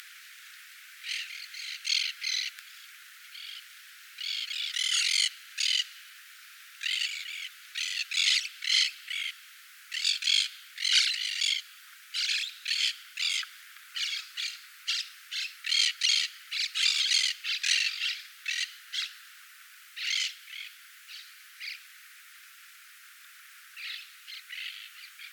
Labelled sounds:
Monk Parakeet (Myiopsitta monachus)
- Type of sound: call, flight call
- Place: Parque Nacional El Palmar, Departamento Colón, Entre Ríos, Argentina
- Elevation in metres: 30
- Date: 2023-07-17 15:30